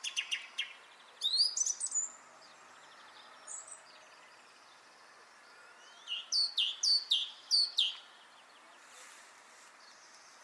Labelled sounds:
Song Thrush (Turdus philomelos)